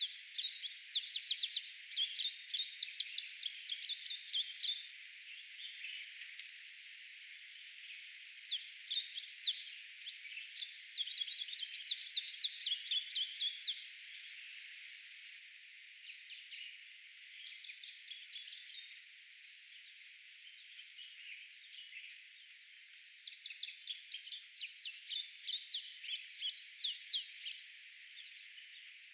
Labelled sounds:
African Pied Wagtail (Motacilla aguimp)
- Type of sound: song